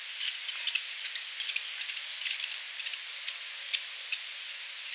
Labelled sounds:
Strickland's Woodpecker (Leuconotopicus stricklandi)
- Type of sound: call
- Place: Parque las maravillas, Ciudad de México, Mexico
- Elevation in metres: 3000
- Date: 2020-07-25 07:30